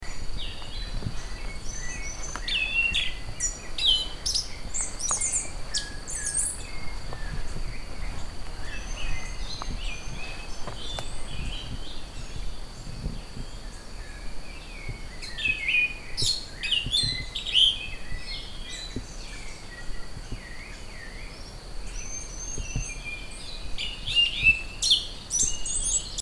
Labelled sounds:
Buff-banded Tyrannulet (Mecocerculus hellmayri)
- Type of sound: song
- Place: Alto del Monolito, PN Calilegua, Jujuy, Argentina
- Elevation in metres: 1900
- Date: 2013-01-25 11:00